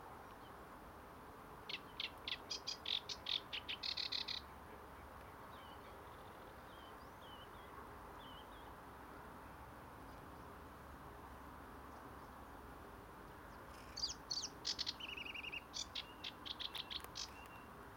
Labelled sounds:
Sedge Warbler (Acrocephalus schoenobaenus)
- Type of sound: subsong
- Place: Wrocław Voivodeship (near Wrocław), Wrocław, Województwo dolnośląskie, Poland
- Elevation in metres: 110
- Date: 2020-04-18 19:30
- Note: Call from reedbeds